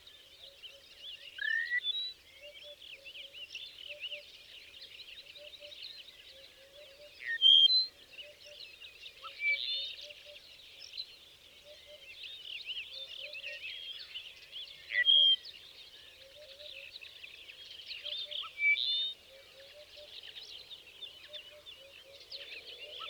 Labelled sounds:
Dupont's Lark (Chersophilus duponti)
- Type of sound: call